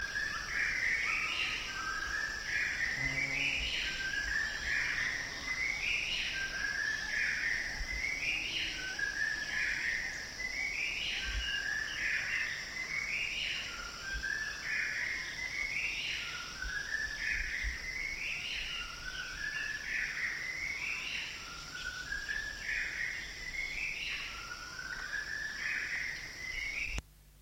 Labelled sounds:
Sri Lanka Spurfowl (Galloperdix bicalcarata)
- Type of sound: song
- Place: Sinharaja, Sri Lanka
- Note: Previously published on AVoCet as AV5130. Certainty: 100%. ID determined by: not seen; distinctive. GPS: Estimate from Google Earth. Recorded May 2-5, 1997